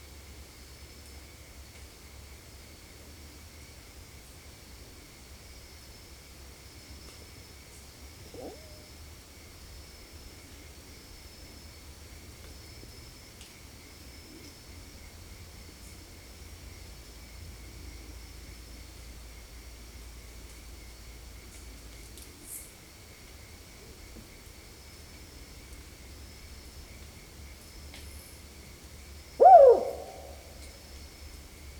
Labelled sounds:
Black-banded Owl (Strix huhula)